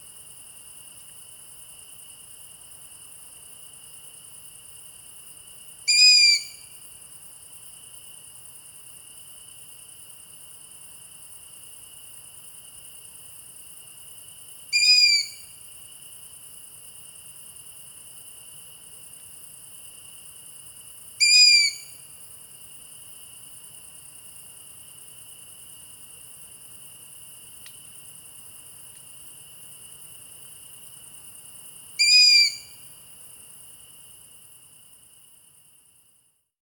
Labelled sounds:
Long-eared Owl (Asio otus)